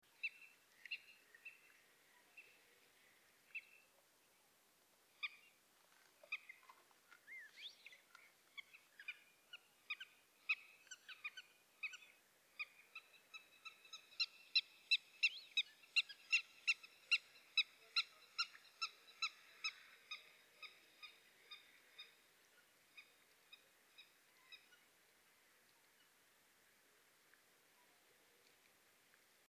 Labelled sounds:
Black-tailed Godwit (Limosa limosa)
- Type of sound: call, flight call
- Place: Cape Nanhui, China
- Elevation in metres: 0
- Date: 2023-09-10 05:59